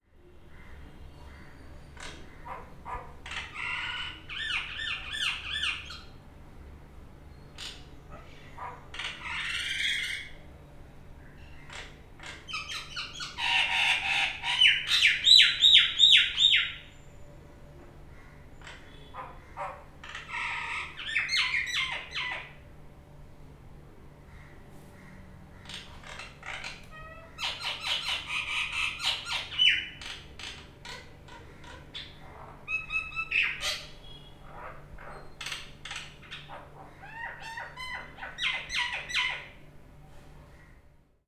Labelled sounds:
Common Myna (Acridotheres tristis)
- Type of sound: song
- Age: adult
- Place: Kakinada, East Godavari, Andhra Pradesh, India
- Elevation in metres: 10
- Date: 2020-02-24 15:30
- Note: Bird sitting on the windowsill. Recording taken from the room interior